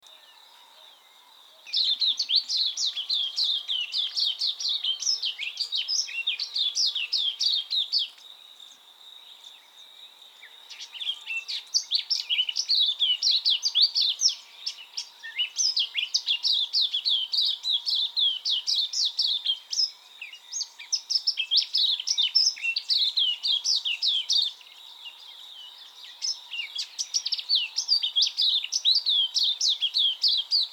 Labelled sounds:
Cape White-eye (Zosterops virens)
- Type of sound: song
- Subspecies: virens
- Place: Ebb & Flo area, Wilderness National Park, South Cape DC, Western Cape, South Africa
- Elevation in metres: 20
- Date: 2019-11-15 18:12